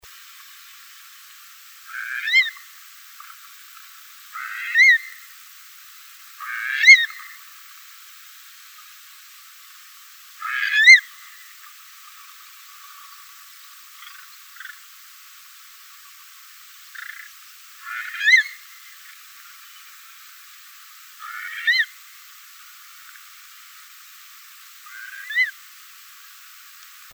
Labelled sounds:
Eurasian Curlew (Numenius arquata)
- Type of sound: flight call
- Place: Cersole d'Alba, Italy
- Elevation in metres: 250
- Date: 2009-08-18 20:00